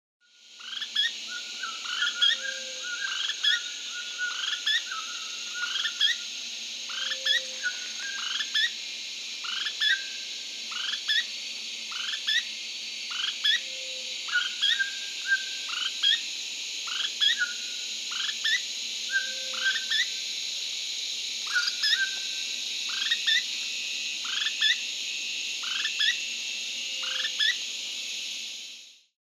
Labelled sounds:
Chestnut-throated Spinetail (Synallaxis cherriei)
- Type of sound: song
- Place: Serra dos Carajás. Rio Itacaiúnas, Brazil
- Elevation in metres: 200
- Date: 2015-07-16 10:00